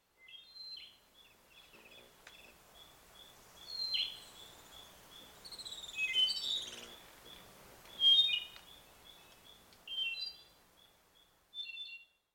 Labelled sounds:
White-booted Racket-tail (Ocreatus underwoodii)
- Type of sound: song
- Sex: male
- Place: Parque Regional Barbas-Bremen, Filandia, Quindio. Sector Bremen-Buenos Aires, Colombia
- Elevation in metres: 1900
- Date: 2009-04-07 11:30
- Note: Habitat: Secondary forest border and shrubs Weather: Sunny and clear Code: OHM056B2610 Ocreatus underwoodi Equipment: Marantz PMD 222 with Sennheiser ME 66, TDK 60 SA-II